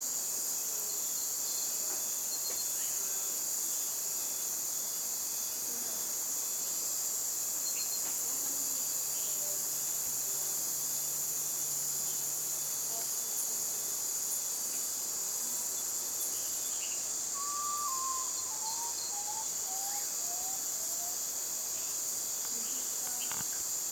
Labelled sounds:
Common Potoo (Nyctibius griseus)
- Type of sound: song
- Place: San José de Payamino, Loreto, Orellana, Ecuador
- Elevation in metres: 300
- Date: 2019-05-18 21:00
- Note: From banks of Rio Payamino